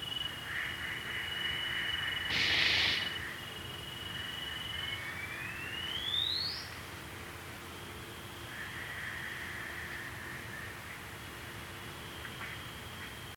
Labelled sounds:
Sickle-winged Guan (Chamaepetes goudotii)
- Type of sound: call